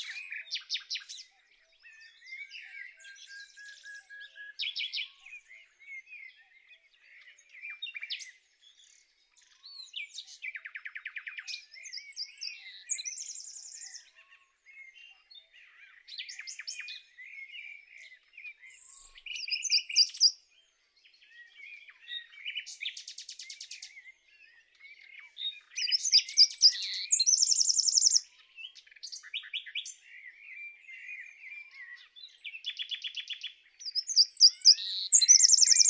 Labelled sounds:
Common Blackbird (Turdus merula)